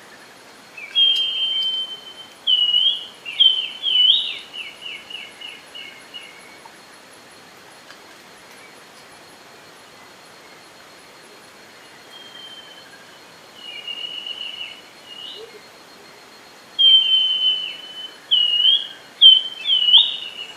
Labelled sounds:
Brown-winged Schiffornis (Schiffornis turdina)
- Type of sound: song
- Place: Araguaína, State of Tocantins Campus UFT, Brazil
- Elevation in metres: 260
- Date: 2019-07-18 6:14